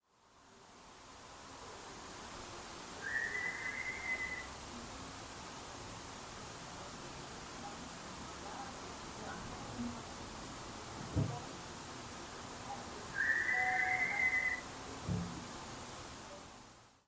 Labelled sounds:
Western Barn Owl (Tyto alba)
- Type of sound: nocturnal flight call
- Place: Lunteren, Ede, Gelderland, Netherlands
- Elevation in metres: 10
- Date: 2020-03-20 21:00